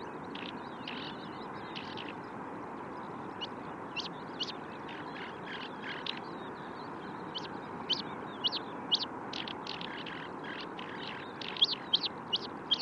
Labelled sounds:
Mediterranean Short-toed Lark (Alaudala rufescens)